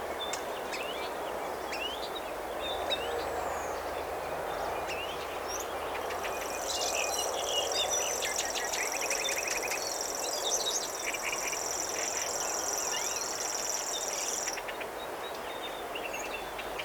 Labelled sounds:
Common Grasshopper Warbler (Locustella naevia)
- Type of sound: song